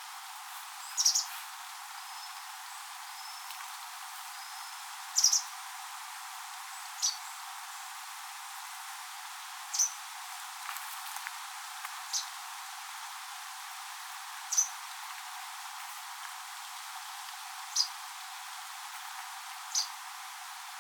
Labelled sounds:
White Wagtail (Motacilla alba)
- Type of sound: call